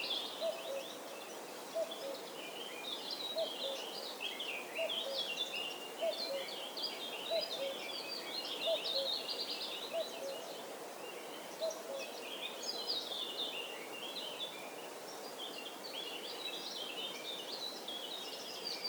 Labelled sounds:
Eurasian Blackcap (Sylvia atricapilla)